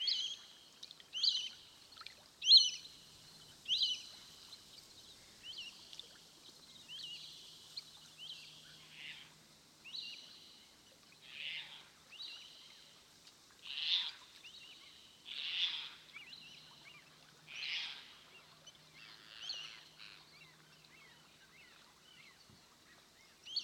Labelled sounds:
Caspian Tern (Hydroprogne caspia)